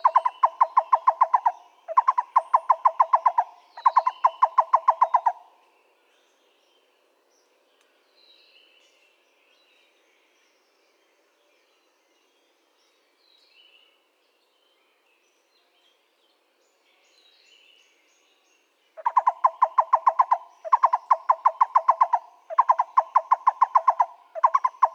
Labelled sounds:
Chinese Barbet (Psilopogon faber)
- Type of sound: song